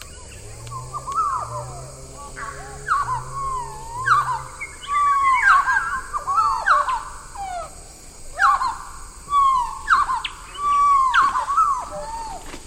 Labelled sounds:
New Guinea Friarbird (Philemon novaeguineae)
- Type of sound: song
- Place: Sorong Timur, Kota Sorong, Papua Barat, Indonesia
- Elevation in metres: 140
- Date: 2017-09-09 15:00